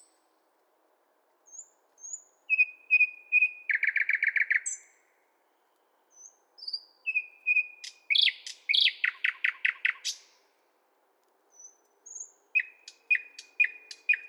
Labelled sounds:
Common Nightingale (Luscinia megarhynchos)
- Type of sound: song